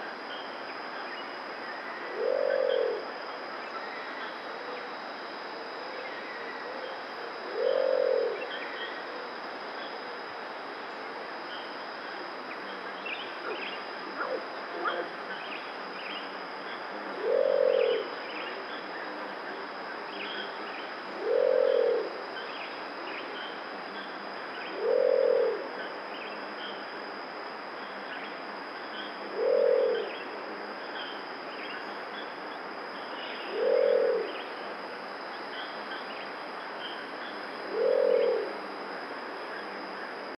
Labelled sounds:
Red-knobbed Imperial Pigeon (Ducula rubricera)
- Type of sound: call